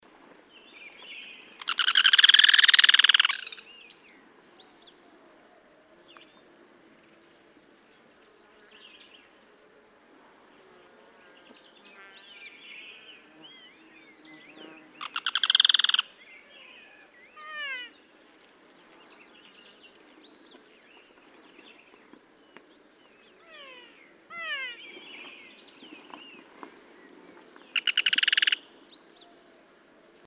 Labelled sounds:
Yellow-chinned Spinetail (Certhiaxis cinnamomeus)
- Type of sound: song
- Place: Chapada Diamantina. APA de Marimbus-Iraquara, Brazil
- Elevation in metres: 320
- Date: 2004-03-28 17:08
- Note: small marsh beside marimbus